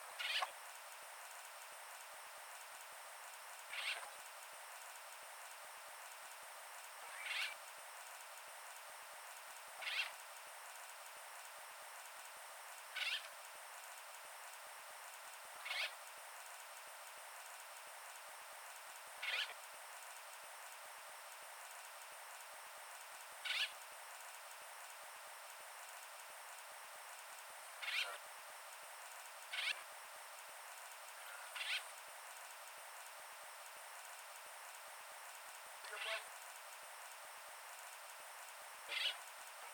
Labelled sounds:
Ashy Starling (Lamprotornis unicolor)
- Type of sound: call
- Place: Arusha Region, Tanzania
- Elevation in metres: 950
- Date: 2018-06-09 13:30
- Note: Confirmation by Isaac Kilusu